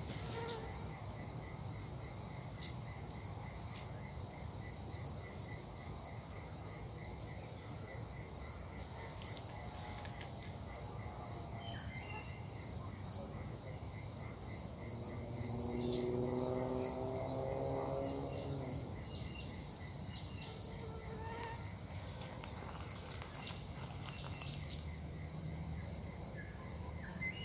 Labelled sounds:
Red-backed Fairywren (Malurus melanocephalus)
- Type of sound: song